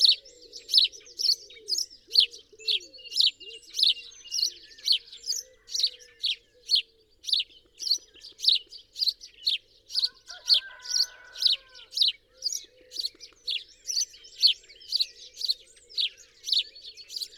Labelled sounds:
House Sparrow (Passer domesticus)
- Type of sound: song